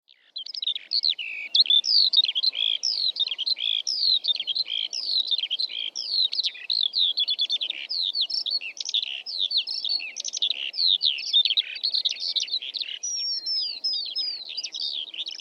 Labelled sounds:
Eurasian Skylark (Alauda arvensis)
- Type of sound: song
- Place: Alto das Rabadeiras, Forcarei, Galicia, Spain
- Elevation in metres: 700
- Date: 2022-05-01 11:30
- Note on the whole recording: Song in flight with repetitions of short phrases